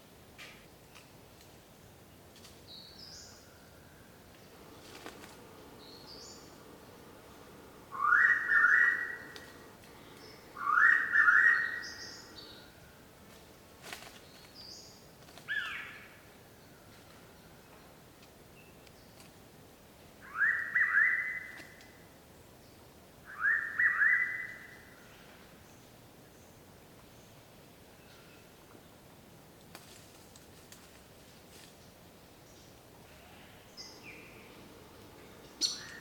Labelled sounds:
Noisy Pitta (Pitta versicolor)